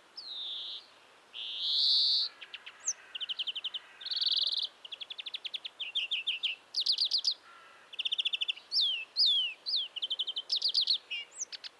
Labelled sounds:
European Greenfinch (Chloris chloris)
- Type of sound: song